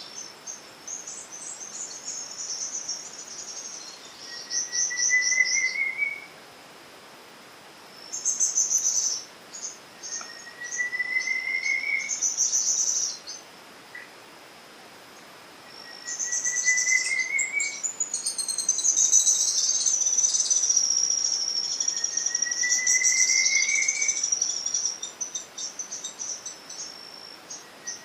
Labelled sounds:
Pallid Spinetail (Cranioleuca pallida)